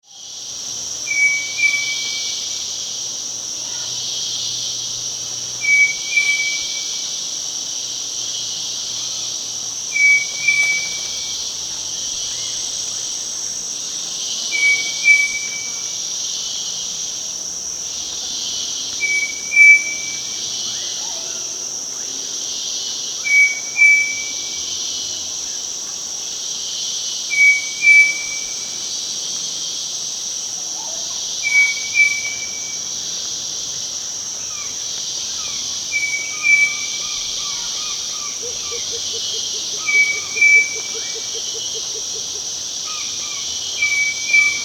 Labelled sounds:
Striped Cuckoo (Tapera naevia)
- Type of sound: song
- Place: Parque Eco-Arqueológico Los Naranjos, Santa Cruz de Yojoa, Cortés, Honduras
- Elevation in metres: 650
- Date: 2016-08-24 07:50